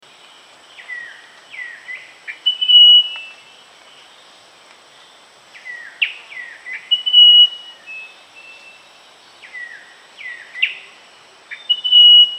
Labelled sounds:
Blackcap Illadopsis (Illadopsis cleaveri)
- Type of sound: song
- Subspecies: cleaveri
- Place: Atewa Forest, Ghana
- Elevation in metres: 800
- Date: 2016-04-17